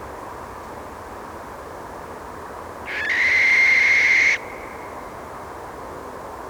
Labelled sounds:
Western Barn Owl (Tyto alba)
- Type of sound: flight call
- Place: Forêt de Sénart (near Draveil), Essonne, Île-de-France, France
- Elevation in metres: 90
- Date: 2018-09-09 01:14